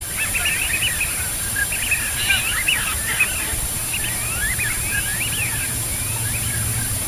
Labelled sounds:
Chiloe Wigeon (Mareca sibilatrix)
- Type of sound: call
- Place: Wetland Batuco, Batuco, Región Metropolitana, Chile
- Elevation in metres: 500
- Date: 2007-04-26 10:25